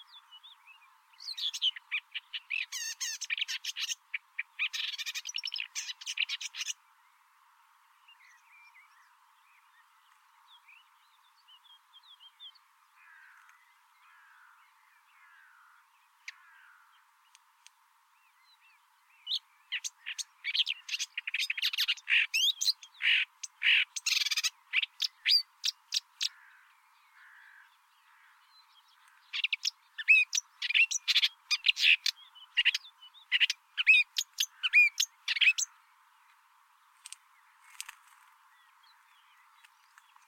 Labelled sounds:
Marsh Warbler (Acrocephalus palustris)
- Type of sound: song